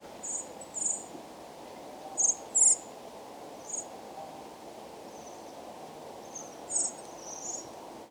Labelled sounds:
Common Blackbird (Turdus merula)
- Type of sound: flight call
- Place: Kåddis, Umeå, Västerbottens län, Sweden
- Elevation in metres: 60
- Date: 2017-10-15 08:00